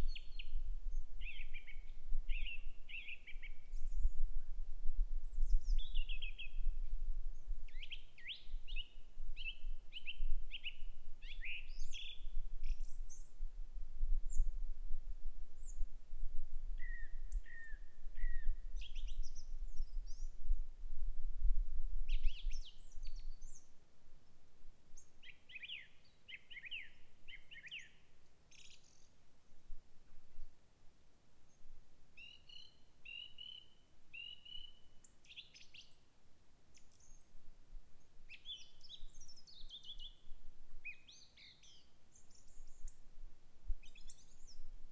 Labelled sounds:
Song Thrush (Turdus philomelos)
- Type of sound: song